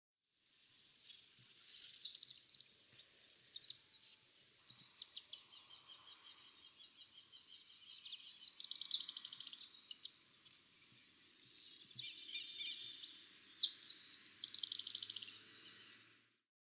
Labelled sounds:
Stripe-crowned Spinetail (Cranioleuca pyrrhophia)
- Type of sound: song
- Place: Lake south of Santa Laura pass, Salta, Argentina
- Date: 2013-10-15 17:00